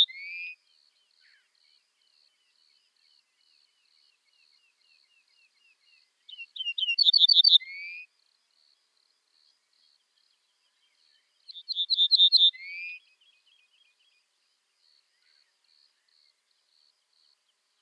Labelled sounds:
Ortolan Bunting (Emberiza hortulana)
- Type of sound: song